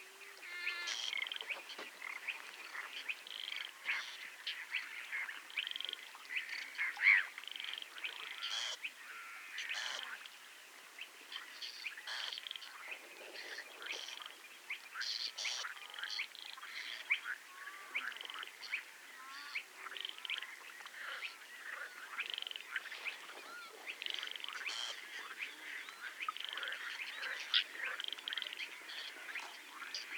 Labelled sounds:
Spotted Crake (Porzana porzana)
- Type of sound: song